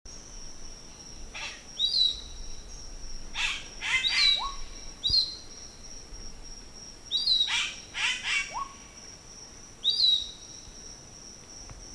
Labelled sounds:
Piratic Flycatcher (Legatus leucophaius)
- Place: PNN Chiribiquete, cunaré- Amú, Colombia
- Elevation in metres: 350
- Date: 2001-01-02